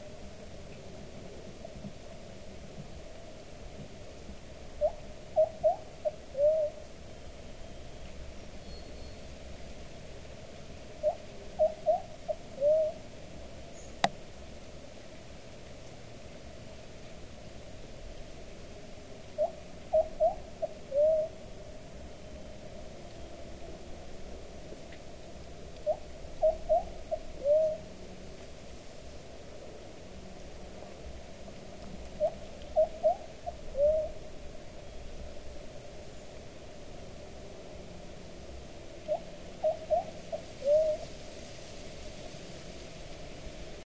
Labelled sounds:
Plumbeous Pigeon (Patagioenas plumbea)
- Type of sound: song